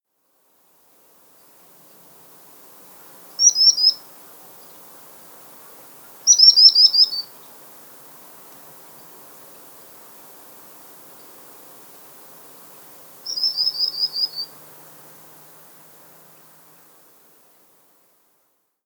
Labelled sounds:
Common Sandpiper (Actitis hypoleucos)
- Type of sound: flight call
- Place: Arnhem, Arnhem, Gelderland, Netherlands
- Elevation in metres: 10
- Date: 2019-09-08 23:38
- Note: very loud